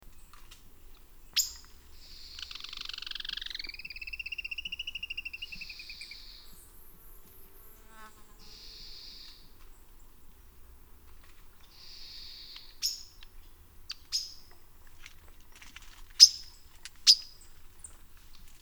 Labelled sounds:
Buffy Tuftedcheek (Pseudocolaptes lawrencii)
- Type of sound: call, song
- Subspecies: lawrencii
- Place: Parque Nacional Tapanti, La Esperanza entrance, Cartago, Costa Rica
- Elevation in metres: 2700
- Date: 2011-02-09 09:40
- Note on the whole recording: in response to playback of XC71508. Various agitated call/song types from a bird that flew in close in response to playback